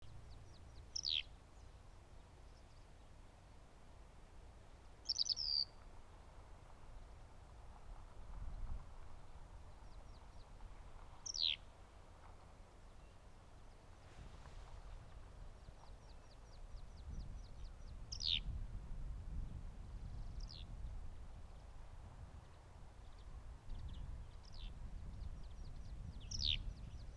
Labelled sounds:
Eurasian Skylark (Alauda arvensis)
- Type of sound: call
- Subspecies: arvensis
- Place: Aberdeen, Aberdeen City, Scotland, United Kingdom
- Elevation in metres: 15
- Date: 2015-07-14 12:30